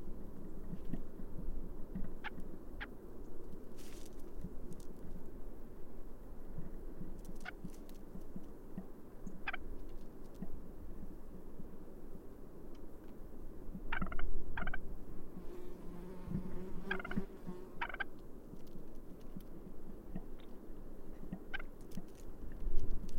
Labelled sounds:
White-tailed Ptarmigan (Lagopus leucura)
- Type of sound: hen clucking, male flight scream
- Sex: male
- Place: Mount Fremont Trail, Sunrise, Mount Rainier National Park, Pierce County, Washington, United States
- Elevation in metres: 2180
- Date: 2009-09-22 08:30
- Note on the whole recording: calling in response to playback. female flies straight up and lands again in nearly the same spot